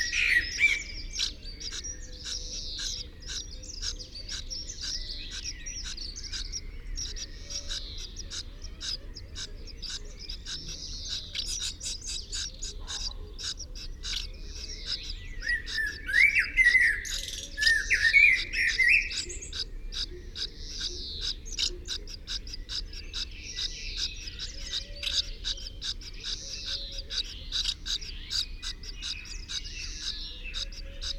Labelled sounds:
Common House Martin (Delichon urbicum)